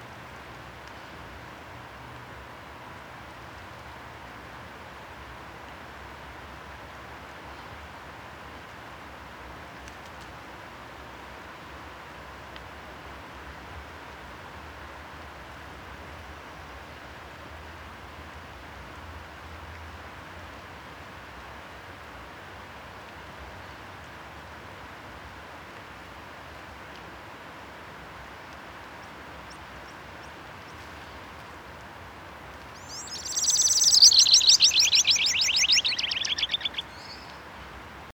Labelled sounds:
Rufous-eared Brushfinch (Atlapetes rufigenis)
- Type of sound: call